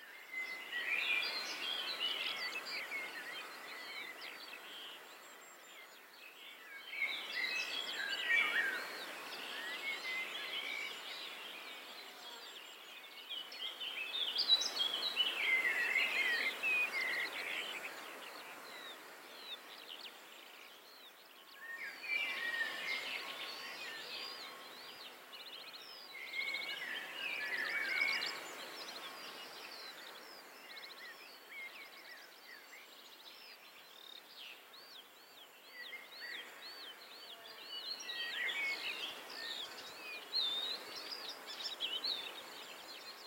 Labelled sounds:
Eurasian Skylark (Alauda arvensis)
- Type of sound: song